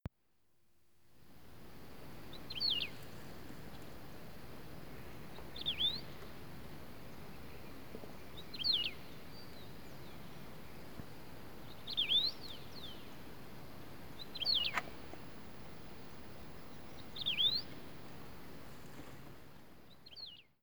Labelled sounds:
Wedge-tailed Grass Finch (Emberizoides herbicola)
- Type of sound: song
- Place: Tacuaruzú, Misiónes, Argentina
- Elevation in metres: 170
- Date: 2016-10-22 08:00
- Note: Individuo registrado vocalizando al costado del camino entre las localidades de Tacuaruzú y Profundidad-Misiones